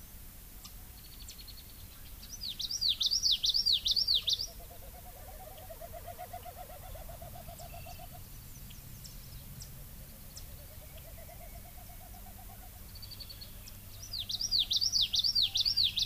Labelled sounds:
Common Yellowthroat (Geothlypis trichas)
- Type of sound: song